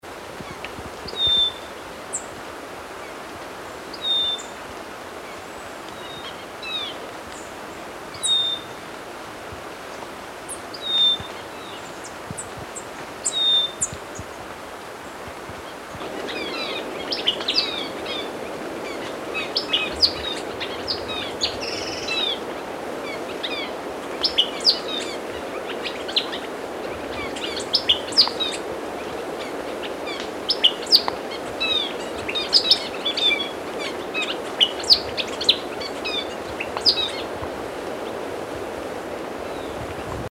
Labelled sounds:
Chestnut-breasted Chlorophonia (Chlorophonia pyrrhophrys)
- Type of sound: call, song
- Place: Antioquia: Mesenia, Colombia
- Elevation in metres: 2250
- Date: 2004-08-21 16:20
- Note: Tape ref. B 48-54, 74-92